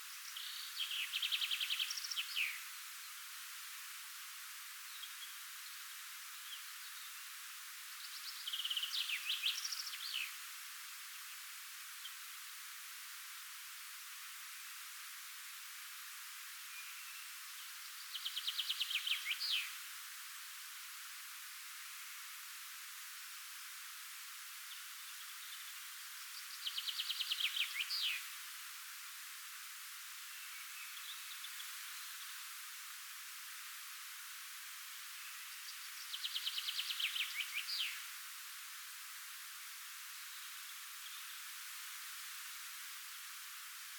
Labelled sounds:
Common Chaffinch (Fringilla coelebs)
- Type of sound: song